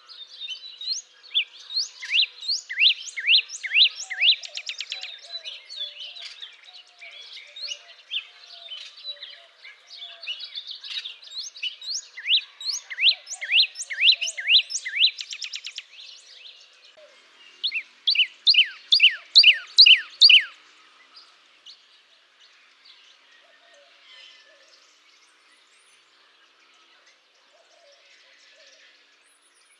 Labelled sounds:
Northern Cardinal (Cardinalis cardinalis)